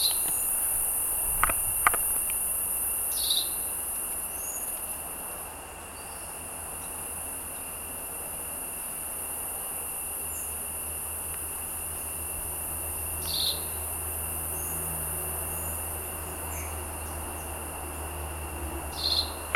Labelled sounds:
Spot-crowned Euphonia (Euphonia imitans)
- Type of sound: masl call
- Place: Carara National Park, Puntarenas Province, Costa Rica
- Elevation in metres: 20
- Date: 2020-03-02 12:00